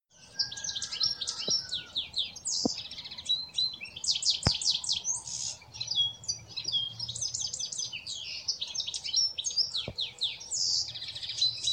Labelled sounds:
European Goldfinch (Carduelis carduelis)
- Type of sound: song
- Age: adult
- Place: Kupina, Općina Oprisavci, Brodsko-posavska županija, Croatia
- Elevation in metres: 80
- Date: 2021-06-13 13:00